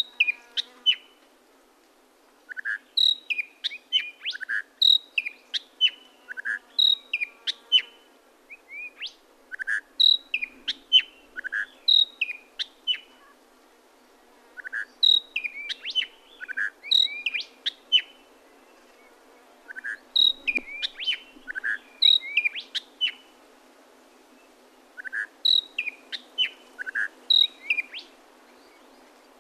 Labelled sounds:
Black-throated Whipbird (Psophodes nigrogularis)
- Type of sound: Song